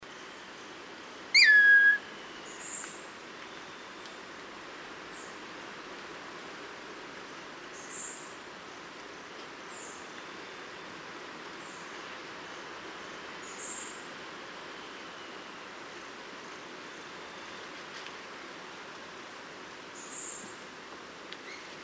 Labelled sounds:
Rufous-tailed Attila (Attila phoenicurus)
- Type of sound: call
- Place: Parque Estadual Intervales. Barra Grande, Brazil
- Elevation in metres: 800
- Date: 2003-10-30 10:54